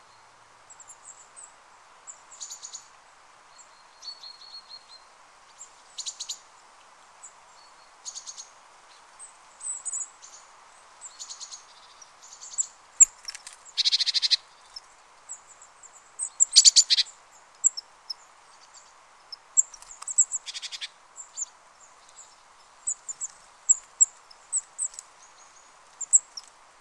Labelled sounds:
Great Tit (Parus major)
- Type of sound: call
- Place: Stolowe Mts. National Park, Kłodzko County, Lower Silesian Voivodeship, Poland
- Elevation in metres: 750
- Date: 2018-11-17 6:05